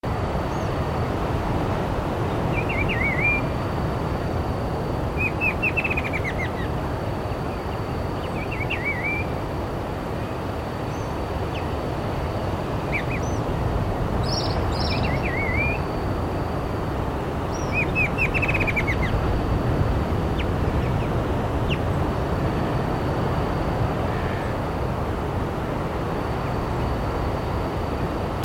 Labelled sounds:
Rufous-margined Antwren (Herpsilochmus rufimarginatus)
- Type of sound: song
- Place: Brazil Ilhabela, São Paulo, Brazil
- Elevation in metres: 0
- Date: 2012-09-07 07:00